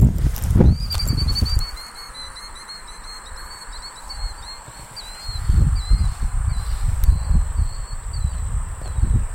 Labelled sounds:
Killdeer (Charadrius vociferus)
- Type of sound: flight call
- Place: Sugar Land, Fort Bend County, Texas, United States
- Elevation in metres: 20
- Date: 2015-04-07 19:00
- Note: Alone, close to the like, flying away because of my presence